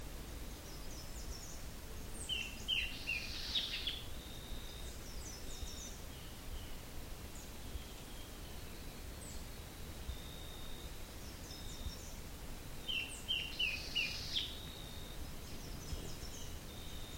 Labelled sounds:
Klages's Antbird (Drymophila klagesi)
- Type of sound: song
- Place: Ocaña, Agua de la Virgen, Cerro de la virgen, Norte de Santander, Colombia
- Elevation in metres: 1600
- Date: 2005-07-28 6:20
- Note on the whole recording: Tambien un Buarremon sp. Lejos